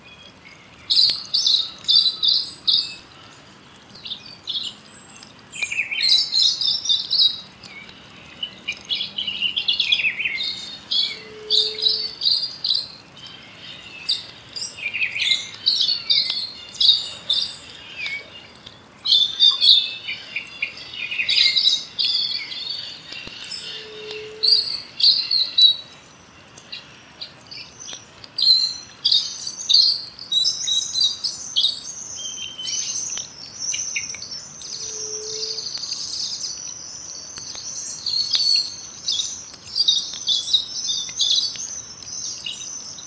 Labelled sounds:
Blacksmith Thrush (Turdus subalaris)
- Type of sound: song
- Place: Setor Samambaia, mata seca, perto da UFG-Agronomia, Goiânia-Goiás, Brazil
- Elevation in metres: 750
- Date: 2019-08-21 7:46